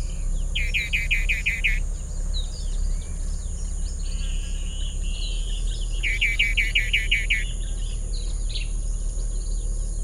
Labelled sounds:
Mangrove Vireo (Vireo pallens)
- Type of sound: call